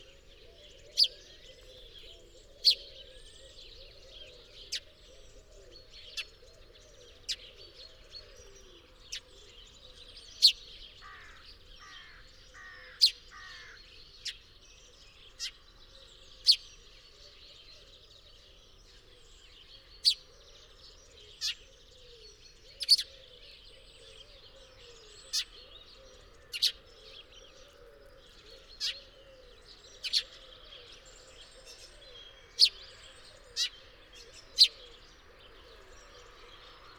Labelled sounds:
Eurasian Tree Sparrow (Passer montanus)
- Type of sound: call
- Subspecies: montanus
- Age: adult
- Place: Ryedale District (near Helperthorpe), North Yorkshire, England, United Kingdom
- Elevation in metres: 80
- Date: 2020-03-20 06:01
- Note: Tree sparrow call ... parabolic dpa 4060s to MixPre3 ... not filtered ... background noise